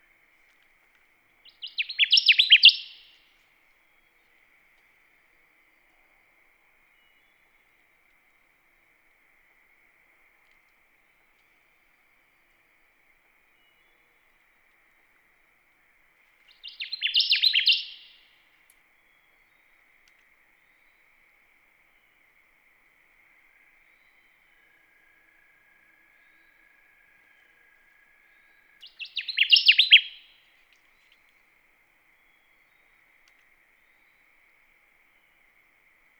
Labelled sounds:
Connecticut Warbler (Oporornis agilis)
- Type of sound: song